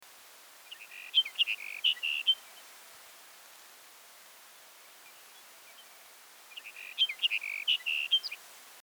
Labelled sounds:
Sagebrush Sparrow (Artemisiospiza nevadensis)
- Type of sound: song
- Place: Medano-Zapata Ranch, United States
- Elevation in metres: 2470
- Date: 2014-03-09 08:13
- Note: One of several singing Sagebrush Sparrows along the entrance road to the old Medano Ranch